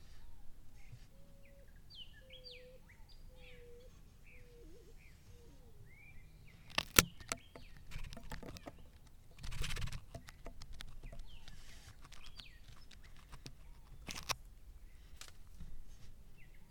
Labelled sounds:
Lesser Roadrunner (Geococcyx velox)
- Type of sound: song
- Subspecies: melanchima
- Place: Los Guayabos, Zapopan, Jal., Mexico
- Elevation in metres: 1600
- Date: 2014-05-17 09:30